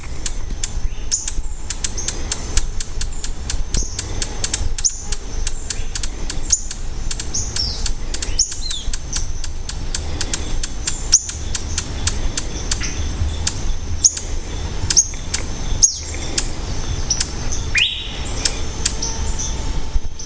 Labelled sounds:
Long-tailed Woodnymph (Thalurania watertonii)
- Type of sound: call
- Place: São Vicente Ferrer, São Vicente Ferrer, Pernambuco, Brazil
- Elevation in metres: 500
- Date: 2015-06-23 11:15
- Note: Male bird appeared while I was recording a Whiskered Flycatcher, hovered while calling, then perched at about 3m distance